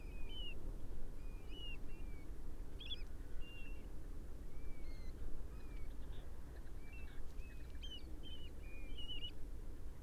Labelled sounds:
European Golden Plover (Pluvialis apricaria)
- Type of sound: call, flight call
- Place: Ryedale District (near West Heslerton), North Yorkshire, England, United Kingdom
- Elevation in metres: 160
- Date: 2020-10-21 06:53